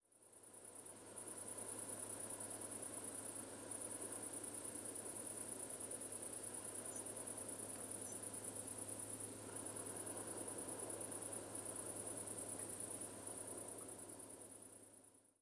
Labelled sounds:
Spotted Flycatcher (Muscicapa striata)
- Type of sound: nocturnal flight call
- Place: Landsort, Nynäshamn Municipality, Stockholms län, Sweden
- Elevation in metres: 10
- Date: 2022-08-28 00:30